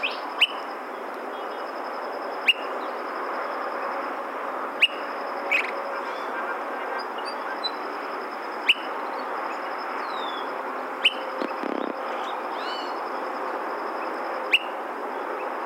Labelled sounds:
Brown-crested Flycatcher (Myiarchus tyrannulus)